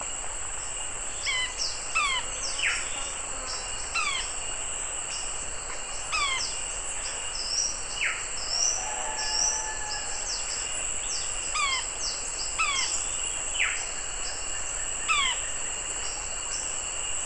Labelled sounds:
Dusky-chested Flycatcher (Myiozetetes luteiventris)
- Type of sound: call
- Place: Lower Rio Caura area, Bolivar, Venezuela
- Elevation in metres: 50
- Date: 1997-03-24 16:30
- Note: ID certainty 100%. (Archiv. tape 57 side A track 22 seq. B)